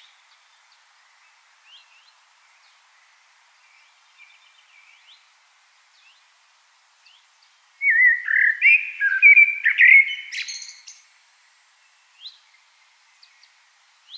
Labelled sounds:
Common Blackbird (Turdus merula)
- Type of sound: song